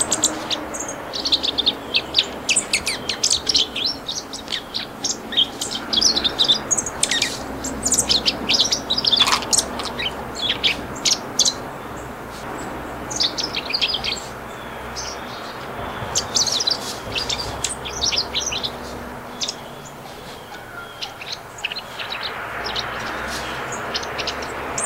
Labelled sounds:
Dark-eyed Junco (Junco hyemalis)